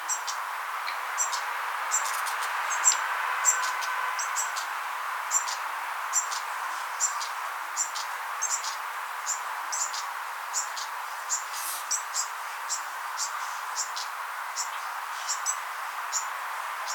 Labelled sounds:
Black Redstart (Phoenicurus ochruros)
- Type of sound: call
- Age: adult, juvenile
- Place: Saint-Ouen, Seine-Saint-Denis, Île-de-France, France
- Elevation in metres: 40
- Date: 2021-06-03 17:00
- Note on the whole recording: call for food of juvenile and adult